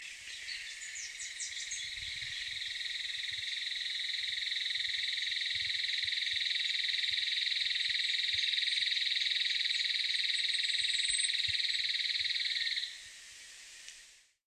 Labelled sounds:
Trilling Tapaculo (Scytalopus parvirostris)